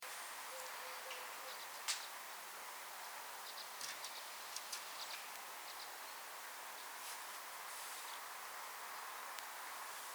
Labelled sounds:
Lesser Redpoll (Acanthis cabaret)
- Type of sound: flight call
- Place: Otegem, Belgium
- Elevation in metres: 30
- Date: 2023-10-09 08:18